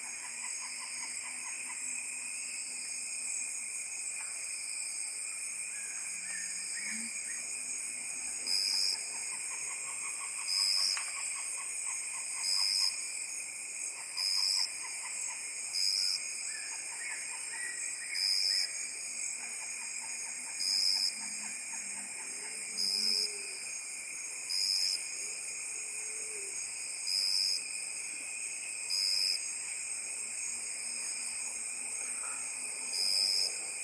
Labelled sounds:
Invisible Rail (Habroptila wallacii)
- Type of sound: alarm call